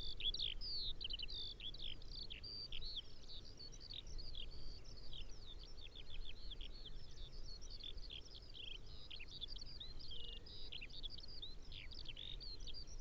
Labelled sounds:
Eurasian Skylark (Alauda arvensis)
- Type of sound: song